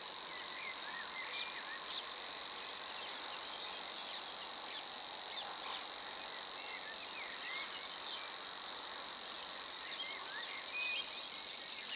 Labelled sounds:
Savi's Warbler (Locustella luscinioides)